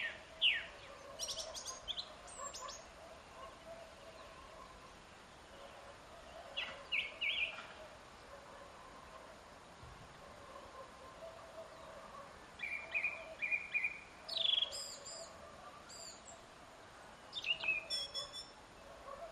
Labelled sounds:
Song Thrush (Turdus philomelos)
- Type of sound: song